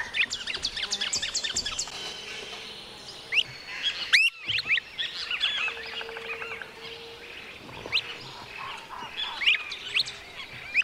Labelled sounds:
Nutting's Flycatcher (Myiarchus nuttingi)